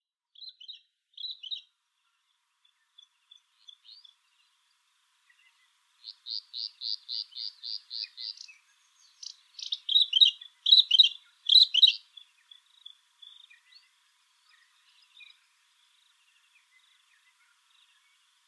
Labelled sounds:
Long-billed Crombec (Sylvietta rufescens)
- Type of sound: song
- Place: City of Matlosana (near Klerksdorp), Southern DC, North West, South Africa
- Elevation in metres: 1400
- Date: 2021-12-11 05:00